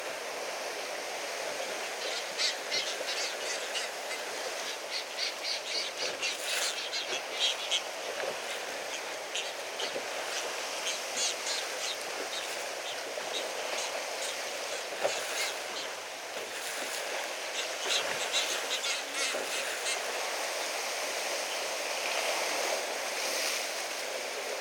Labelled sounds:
Brown Booby (Sula leucogaster)
- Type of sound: call
- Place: Barra de Potosí, Petatlán, Guerrero, Mexico
- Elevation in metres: 10
- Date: 2021-12-14 09:00